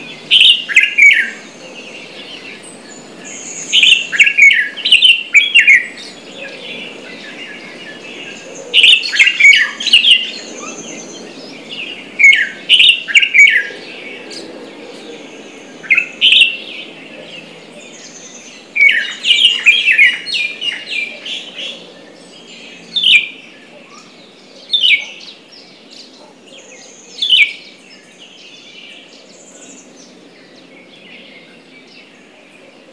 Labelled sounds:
Red-whiskered Bulbul (Pycnonotus jocosus)
- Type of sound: song